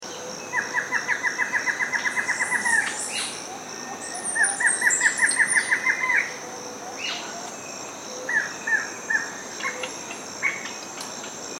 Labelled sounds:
Black-hooded Antshrike (Thamnophilus bridgesi)
- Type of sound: song
- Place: Puntarenas, Costa Rica
- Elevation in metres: 260
- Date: 2012-08-18 11:30